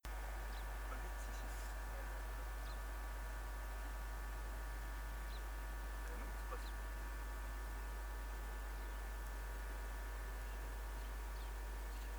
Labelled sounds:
Tawny Pipit (Anthus campestris)
- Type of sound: flight call
- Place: FRAMERIES Place (near Frameries), Hainaut, Wallonie, Belgium
- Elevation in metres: 100
- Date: 2019-09-14 06:30
- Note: Incertain, oiseau enregistré suite à un bec croisé des sapins.... On dirait un pipit rousseline